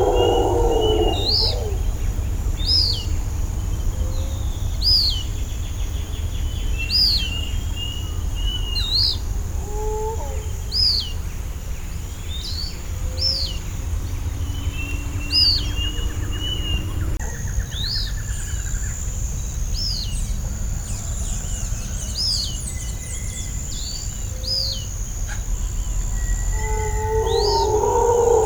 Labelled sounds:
Greenish Elaenia (Myiopagis viridicata)
- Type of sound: song